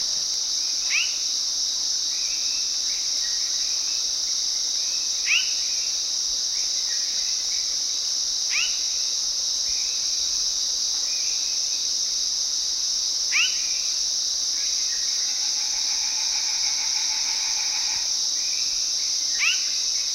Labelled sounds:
Yellow-browed Bulbul (Acritillas indica)
- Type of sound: call
- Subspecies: guglielmi
- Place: Sinharaja Research Center, Sabaragamuwa Province, Sri Lanka
- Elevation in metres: 480
- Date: 2016-12-03 14:00